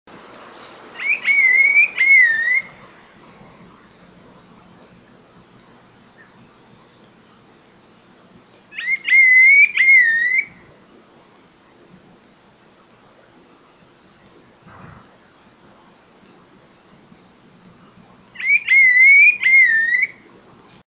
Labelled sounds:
Rufous-browed Peppershrike (Cyclarhis gujanensis)
- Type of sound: song
- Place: Quebrada Shambo, Zona Reservada Laquipampa, Ferrenafe, Lambayeque, Peru
- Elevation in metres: 1400